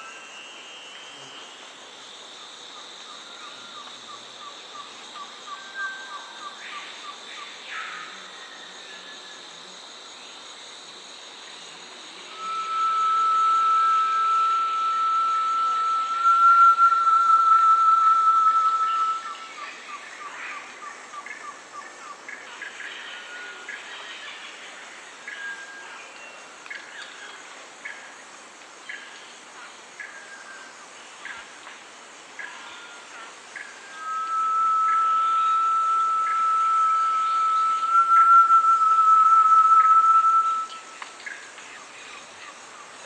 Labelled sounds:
Brazilian Tinamou (Crypturellus strigulosus)
- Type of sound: song